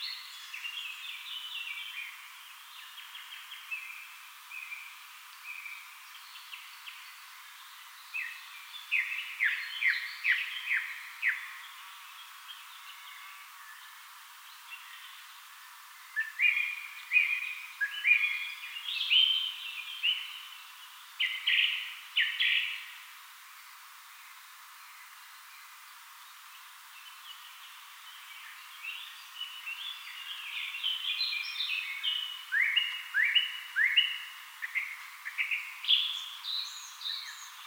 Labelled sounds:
Song Thrush (Turdus philomelos)